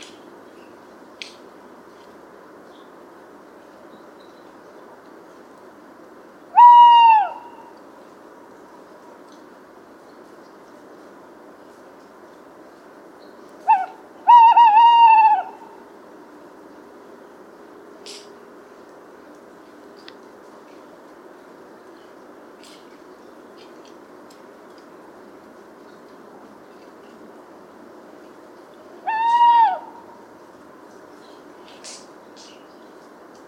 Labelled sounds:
Tawny Owl (Strix aluco)
- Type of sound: song